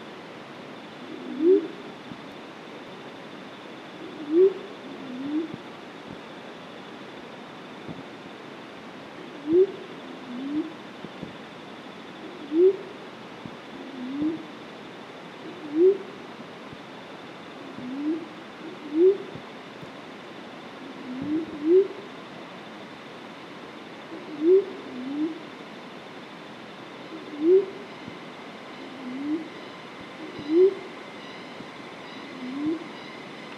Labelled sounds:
Red-eared Fruit Dove (Ptilinopus fischeri)
- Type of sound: song